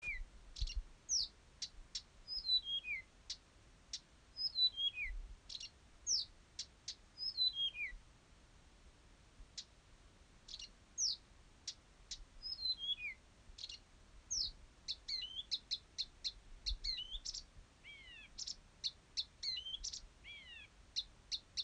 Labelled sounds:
Blyth's Reed Warbler (Acrocephalus dumetorum)
- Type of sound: song
- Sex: male
- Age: adult
- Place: Uppsala, Uppsala län, Sweden
- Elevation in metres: 10
- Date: 2020-06-30 23:40